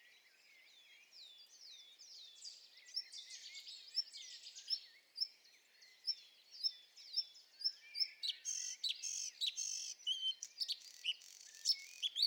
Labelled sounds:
Bluethroat (Luscinia svecica)
- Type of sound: song